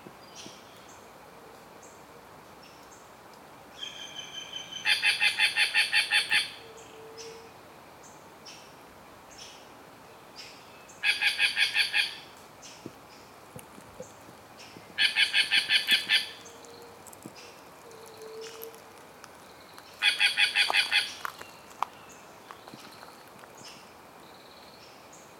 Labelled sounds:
Green Jay (Cyanocorax luxuosus)